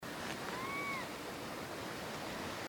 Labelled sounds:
Red-throated Loon (Gavia stellata)
- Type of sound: call
- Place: Beechey Head, East Sooke Park, Juan de Fuca Strait, Canada
- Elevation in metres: 0
- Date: 2012-12-29 10:50
- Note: Single clear whistled call from a lone bird on the water; several of these calls were given singly at ~15 second intervals